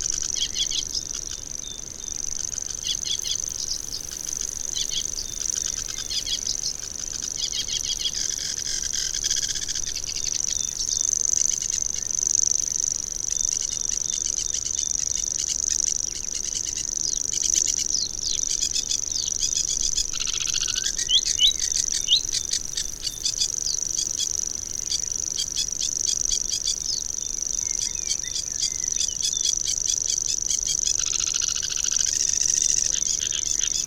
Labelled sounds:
Sedge Warbler (Acrocephalus schoenobaenus)
- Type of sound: song